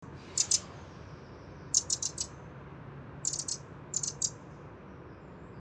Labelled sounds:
Eurasian Wren (Troglodytes troglodytes)
- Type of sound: alarm call
- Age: adult
- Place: Bois de Vincennes, Paris, Île-de-France, France
- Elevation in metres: 60
- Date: 2019-11-30 08:00